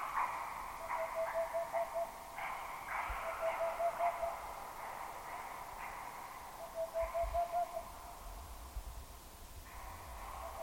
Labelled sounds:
Boreal Owl (Aegolius funereus)
- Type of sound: song